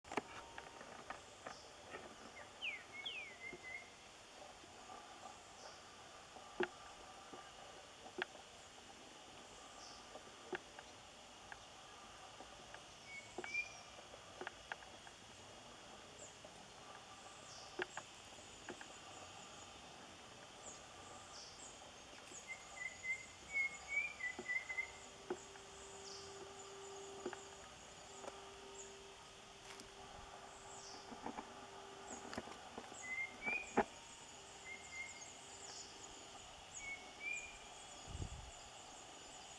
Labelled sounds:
Yellow-backed Oriole (Icterus chrysater)
- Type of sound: song
- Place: Libano, Tolima, Colombia
- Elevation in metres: 1800
- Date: 2014-07-04 17:30